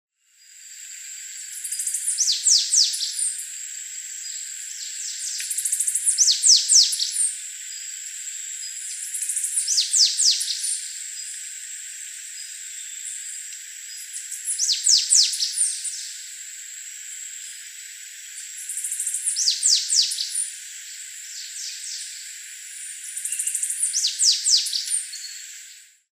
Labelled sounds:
Bananaquit (Coereba flaveola)
- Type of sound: song
- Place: Montagne de Fer - Mana, French Guiana
- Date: 2010-05-02 09:15